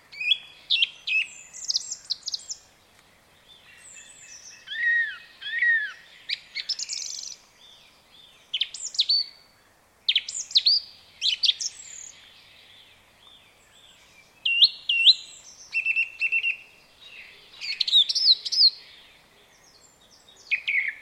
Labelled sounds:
Song Thrush (Turdus philomelos)
- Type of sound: song